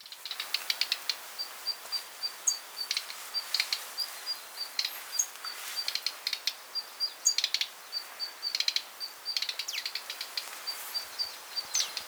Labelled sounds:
Golden Bush Robin (Tarsiger chrysaeus)
- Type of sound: call
- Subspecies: chrysaeus
- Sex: female
- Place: Wanglang Nature Reserve, Sichuan, China
- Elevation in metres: 2600
- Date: 2021-07-12 10:50